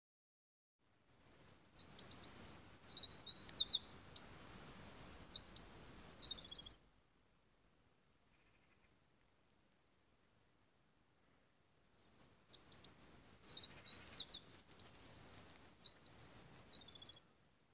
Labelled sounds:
Eurasian Wren (Troglodytes troglodytes)
- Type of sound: song
- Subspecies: cypriotes
- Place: Tsada, Paphos, Cyprus
- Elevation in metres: 500
- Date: 2015-01-29 16:00
- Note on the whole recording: A new possible breeding location, away from riverine forest. In full song in mid-winter was unusual. Agitated and in song for all the time I was present, about 20 mins